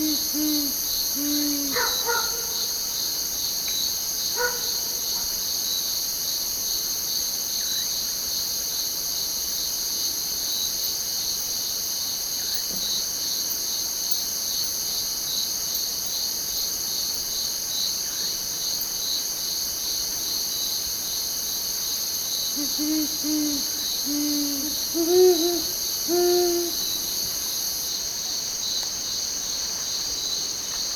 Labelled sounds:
Great Horned Owl (Bubo virginianus)
- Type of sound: song